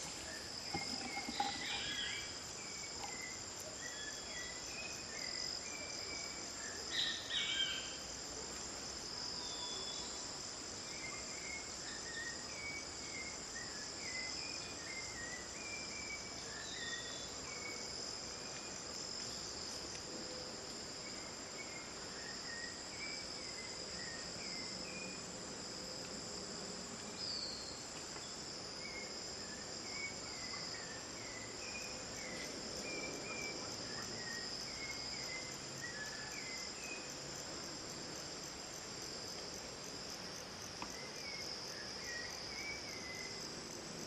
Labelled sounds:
Cocoa Thrush (Turdus fumigatus)
- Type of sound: song